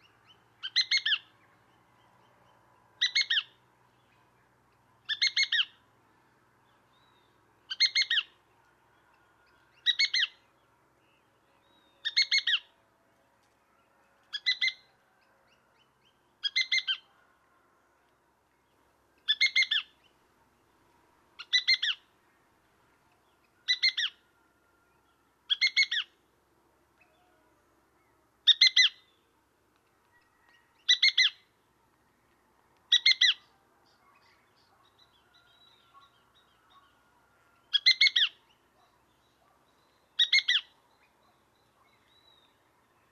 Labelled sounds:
White-whiskered Spinetail (Synallaxis candei)
- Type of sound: song